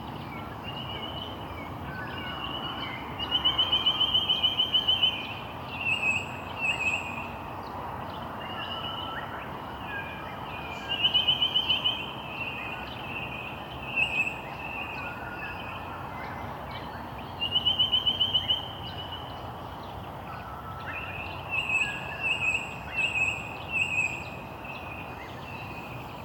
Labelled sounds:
Noisy Miner (Manorina melanocephala)
- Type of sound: dawn song